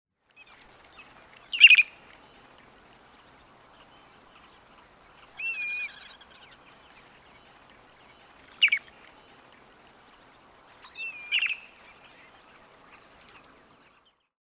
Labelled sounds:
Short-billed Dowitcher (Limnodromus griseus)
- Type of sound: call
- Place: Merritt Island NWR, Pumphouse Road, Brevard County, Florida, United States
- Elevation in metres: 0
- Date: 2018-05-10 07:31